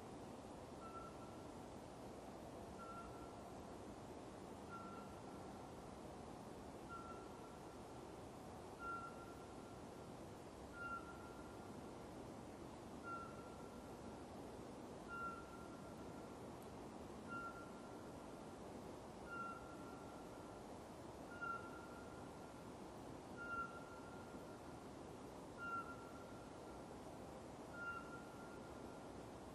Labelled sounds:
Eurasian Pygmy Owl (Glaucidium passerinum)
- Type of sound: song